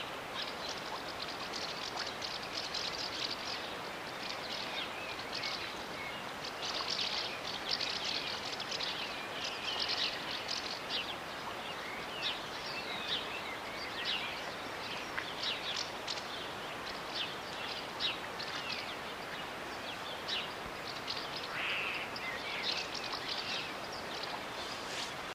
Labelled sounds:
Common House Martin (Delichon urbicum)
- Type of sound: call